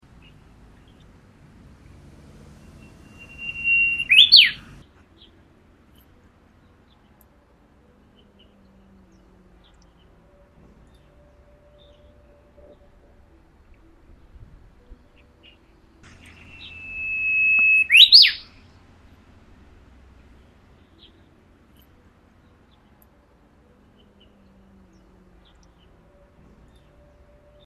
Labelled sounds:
Brown-flanked Bush Warbler (Horornis fortipes)
- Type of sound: song
- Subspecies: davidianus
- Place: 龙井村 (near Hangzhou Shi), Zhejiang Sheng, China
- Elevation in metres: 130
- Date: 2013-04-22 10:00